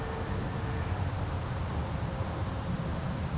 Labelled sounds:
Redwing (Turdus iliacus)
- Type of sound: nocturnal flight call
- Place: Leno, Provincia di Brescia, Lombardia, Italy
- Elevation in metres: 70
- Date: 2021-10-23 23:00